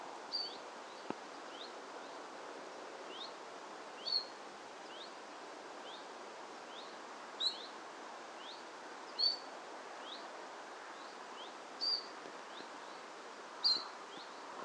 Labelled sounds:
Common Chiffchaff (Phylloscopus collybita)
- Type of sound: call
- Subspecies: tristis
- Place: Mantinge, Midden-Drenthe, Drenthe, Netherlands
- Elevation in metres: 10
- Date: 2021-09-01 10:00